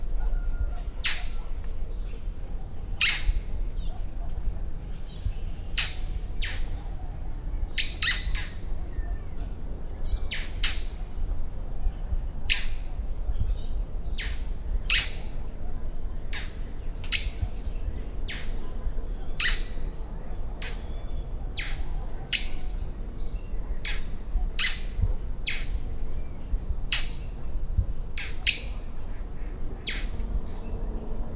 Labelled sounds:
Black-headed Saltator (Saltator atriceps)
- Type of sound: call
- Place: Amatlan, Veracruz, Mexico
- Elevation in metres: 700
- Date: 2006-01-04 9:30